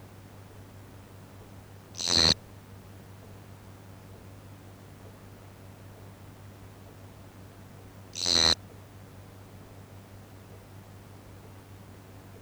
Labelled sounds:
Cyprian Stripe-headed Cricket (Modicogryllus cyprius)
- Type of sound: calling song